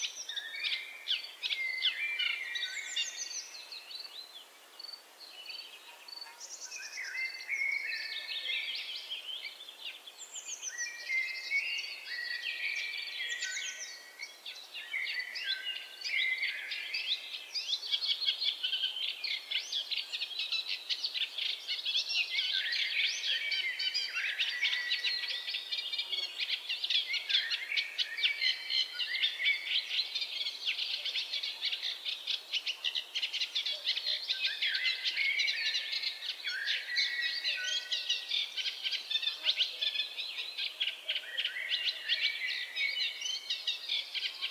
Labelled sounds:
Eurasian Reed Warbler (Acrocephalus scirpaceus)
- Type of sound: song